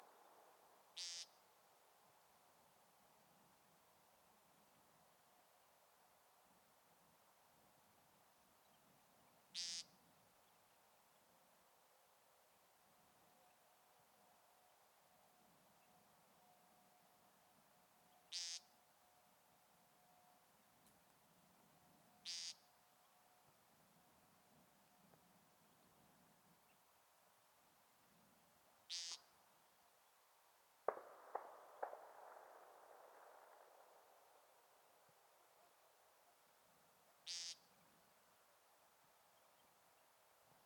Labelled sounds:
American Woodcock (Scolopax minor)
- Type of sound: call
- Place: Pine Township (near Wexford), Allegheny County, Pennsylvania, United States
- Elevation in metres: 380
- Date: 2020-05-20 21:00